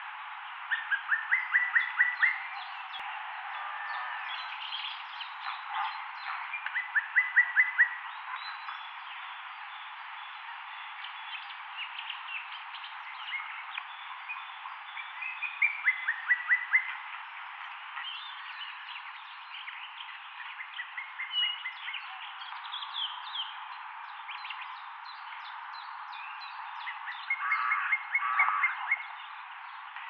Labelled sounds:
Black Woodpecker (Dryocopus martius)
- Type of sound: call, flight call, subsong
- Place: Latrille, Pyrénées-Atlantiques, Aquitaine, France
- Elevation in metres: 200
- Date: 2023-03-15 10:30